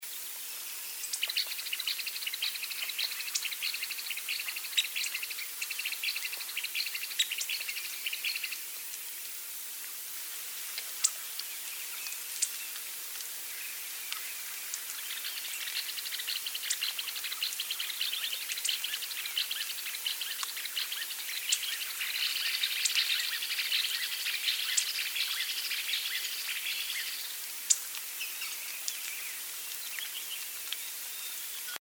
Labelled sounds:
Greater Wagtail-Tyrant (Stigmatura budytoides)
- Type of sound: song
- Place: Estancia Perforacion, Santa Cruz dept., Bolivia
- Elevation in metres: 480
- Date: 2001-09-27 08:00